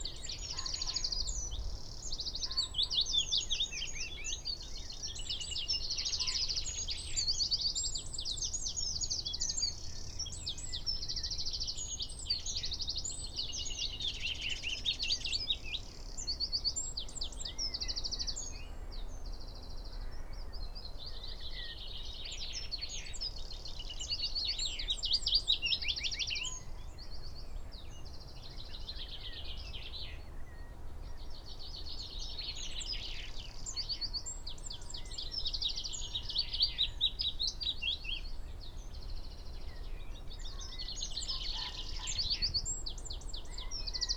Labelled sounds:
Willow Warbler (Phylloscopus trochilus)
- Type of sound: song
- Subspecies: trochilus
- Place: Ryedale District, (near West Lutton), North Yorkshire, England, United Kingdom
- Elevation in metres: 100
- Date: 2020-04-20 05:24